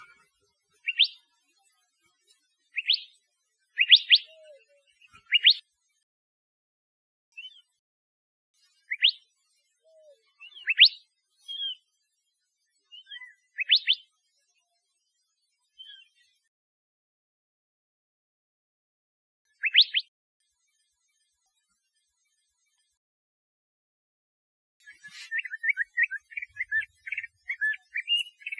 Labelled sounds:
Curve-billed Thrasher (Toxostoma curvirostre)
- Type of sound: call, song
- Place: Tucson, Pima County, Arizona, United States
- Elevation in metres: 800
- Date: 2017-06-01 18:30
- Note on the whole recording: Desert vegetation includes saguaros, prickly pear, cholla, mesquite, palo verdes, jojoba bushes, chaparral